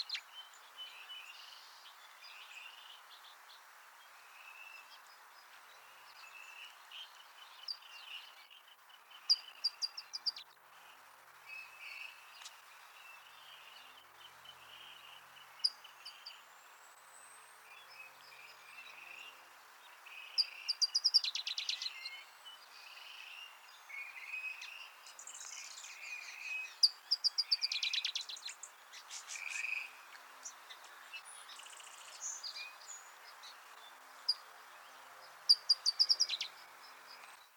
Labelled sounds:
California Towhee (Melozone crissalis)
- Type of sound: song